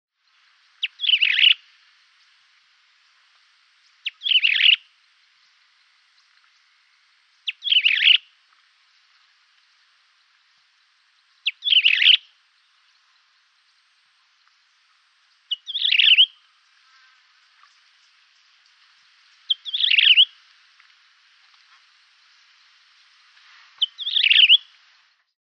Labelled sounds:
Levaillant's Cisticola (Cisticola tinniens)
- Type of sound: song
- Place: Nylsvley Nature Reserve, Limpopo, South Africa
- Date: 2013-02-02 17:00